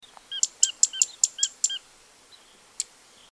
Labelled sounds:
Madagascar Cisticola (Cisticola cherina)
- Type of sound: call, song
- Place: Bemenavika, Madagascar
- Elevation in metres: 1700
- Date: 2019-08-14